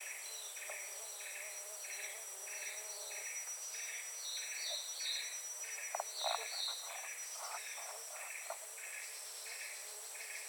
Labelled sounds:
Blue-eared Barbet (Psilopogon duvaucelii)
- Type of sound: call, song
- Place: SAFE project, Sabah, Borneo, Malaysia
- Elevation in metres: 380
- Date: 2018-02-26 12:17
- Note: Recorded in a 100ha forest fragment